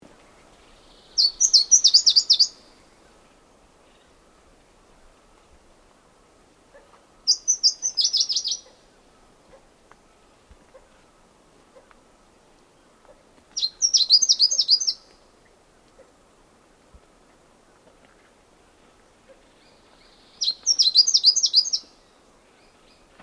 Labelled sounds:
Grey-cheeked Warbler (Phylloscopus poliogenys)
- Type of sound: song
- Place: India Bompu, Arunachal Pradesh, India
- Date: 2009-02-17